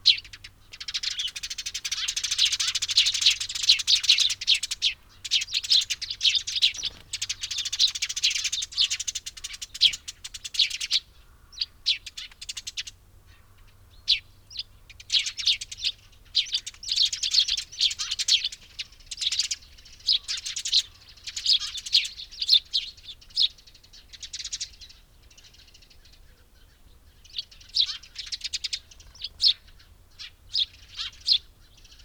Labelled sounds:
Eurasian Tree Sparrow (Passer montanus)
- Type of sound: call